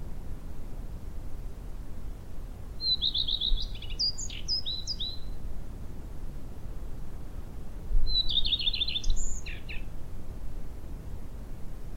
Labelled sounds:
Common Redstart (Phoenicurus phoenicurus)
- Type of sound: song